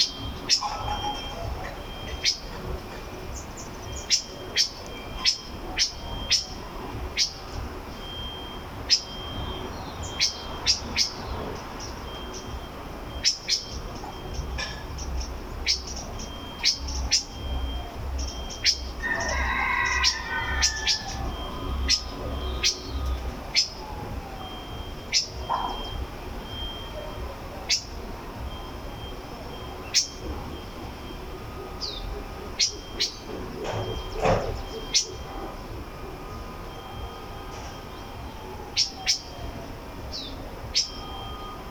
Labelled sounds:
Compact Weaver (Ploceus superciliosus)